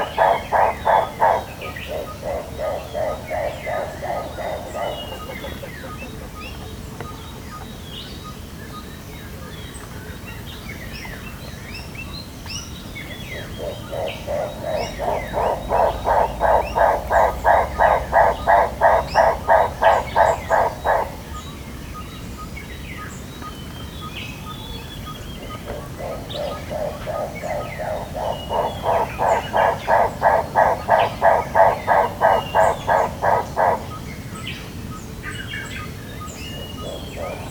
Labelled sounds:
Knysna Turaco (Tauraco corythaix)